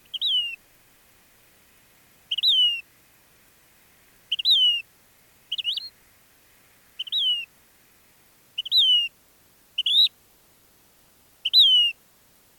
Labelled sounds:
Say's Phoebe (Sayornis saya)
- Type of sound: song